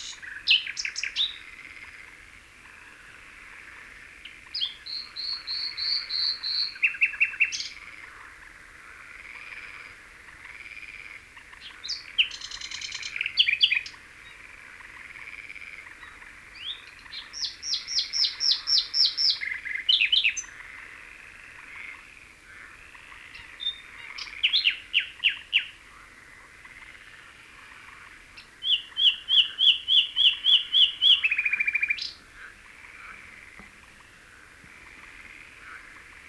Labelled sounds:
Common Nightingale (Luscinia megarhynchos)
- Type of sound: song